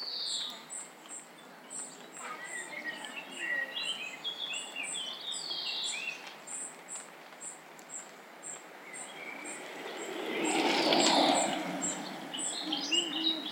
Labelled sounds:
Spotted Flycatcher (Muscicapa striata)
- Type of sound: call